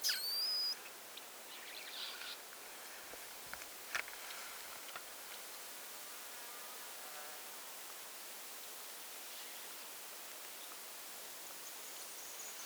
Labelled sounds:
Crag Chilia (Ochetorhynchus melanurus)
- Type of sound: call